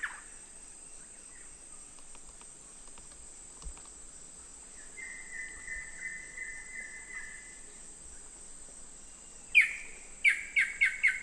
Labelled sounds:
White-lined Antbird (Myrmoborus lophotes)
- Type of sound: song